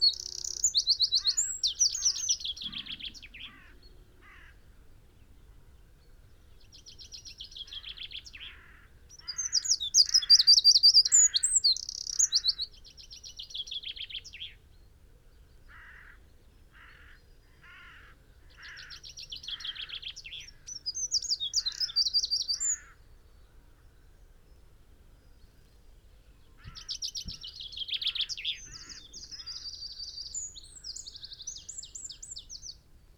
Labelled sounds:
Eurasian Wren (Troglodytes troglodytes)
- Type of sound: song